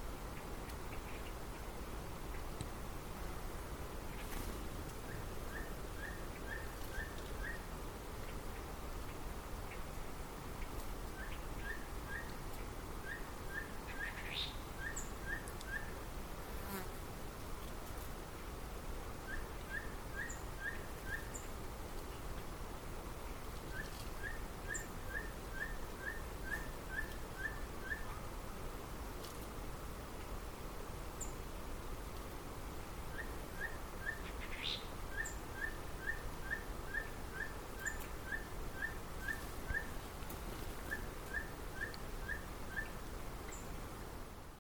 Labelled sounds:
Cape Batis (Batis capensis)
- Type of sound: song